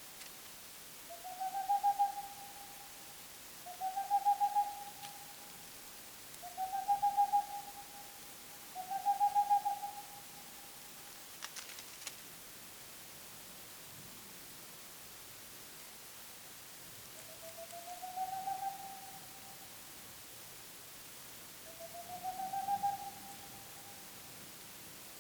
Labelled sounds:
Boreal Owl (Aegolius funereus)